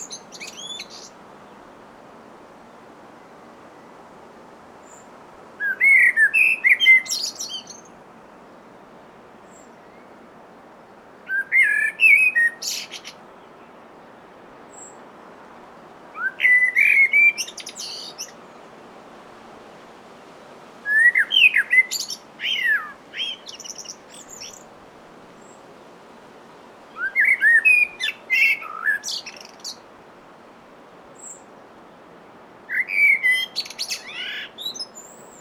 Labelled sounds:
Common Blackbird (Turdus merula)
- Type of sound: song